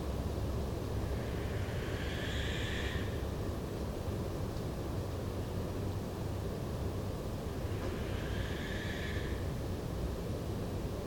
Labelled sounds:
Western Barn Owl (Tyto alba)